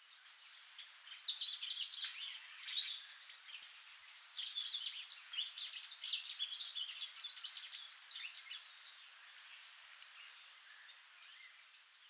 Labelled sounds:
African Blue Flycatcher (Elminia longicauda)
- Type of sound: song
- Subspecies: longicauda
- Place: Réserve Naturelle Communautaire de Dindefelo, Kédougou, Senegal
- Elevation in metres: 240
- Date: 2018-02-25 15:00